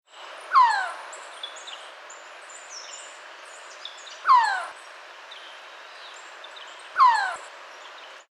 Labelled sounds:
Resplendent Quetzal (Pharomachrus mocinno)
- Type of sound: song
- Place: Mirador de Quetzales, km70 Cerro de la Muerte, San José, Costa Rica
- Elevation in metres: 2750
- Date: 2010-03-18 10:15